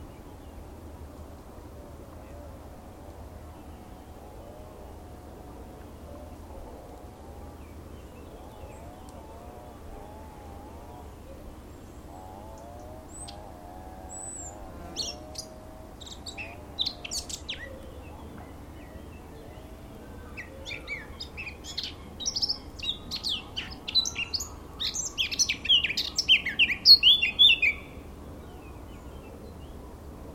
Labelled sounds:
Eurasian Blackcap (Sylvia atricapilla)
- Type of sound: song